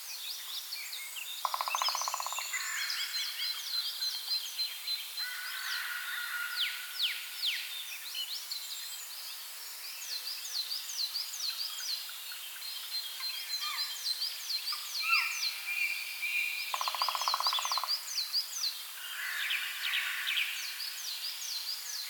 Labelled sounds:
Black Woodpecker (Dryocopus martius)
- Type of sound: call, drumming
- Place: Windachspeicher, near Hofstetten, Landsber/Lech, Oberbayern, Bayern, Germany
- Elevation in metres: 650
- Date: 2017-05-14 10:06
- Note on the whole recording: two Black W.s in the wood area near the water. Besides the Jackdaw like calls other little social calls are to hear. Same Birds as in XC377376 and XC377379